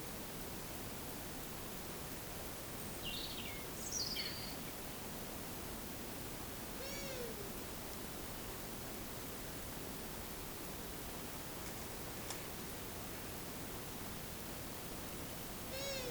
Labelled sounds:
Grey Partridge (Perdix perdix)